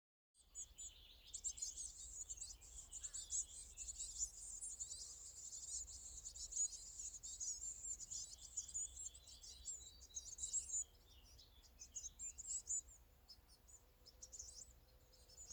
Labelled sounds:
Coal Tit (Periparus ater)
- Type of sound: begging call
- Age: adult, juvenile
- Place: Longobucco, Province of Cosenza, Calabria, Italy
- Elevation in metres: 1200
- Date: 2022-05-12 12:00